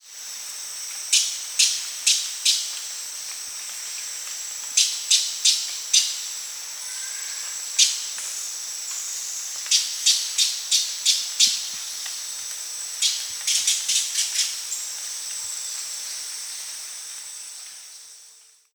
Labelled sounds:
Wedge-billed Woodcreeper (Glyphorynchus spirurus)
- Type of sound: call
- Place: Roura, Crique Saint-Georges, French Guiana
- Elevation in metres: 10
- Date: 2020-05-17 10:00